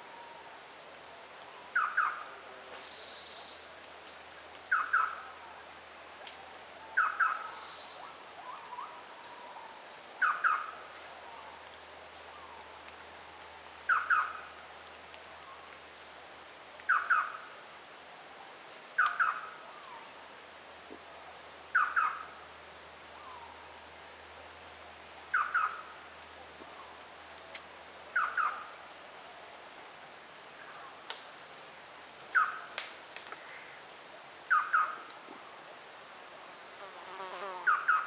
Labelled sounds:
Orange-breasted Trogon (Harpactes oreskios)
- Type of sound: call